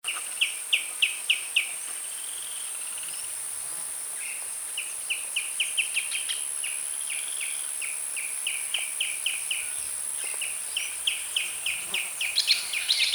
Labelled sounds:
Band-tailed Hornero (Furnarius figulus)
- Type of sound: song
- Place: Reserva Ecológica de Guapi Açu (REGUA), RJ, Brazil
- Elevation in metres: 40
- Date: 2017-09-21 12:30
- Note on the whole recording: Trio of birds on same branch on tree within wetland, about 90ft away